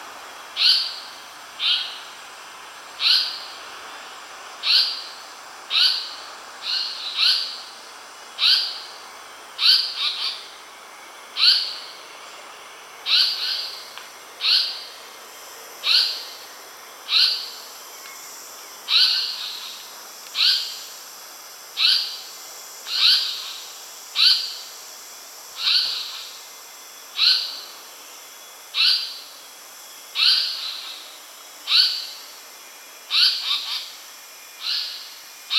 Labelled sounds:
Blyth's Paradise Flycatcher (Terpsiphone affinis)